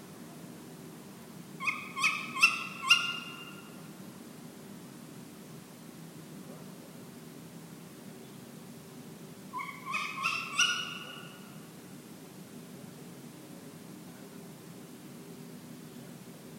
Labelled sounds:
Tawny Owl (Strix aluco)
- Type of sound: call